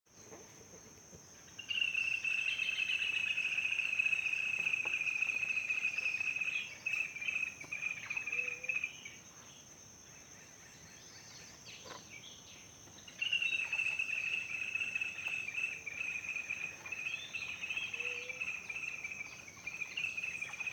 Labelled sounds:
Russet-crowned Crake (Rufirallus viridis)
- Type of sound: duet
- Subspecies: brunnescens
- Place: Reserva Natural Manantial de la Aurora, Lebrija, Santander, Colombia
- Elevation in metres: 1000
- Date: 2022-07-11 15:31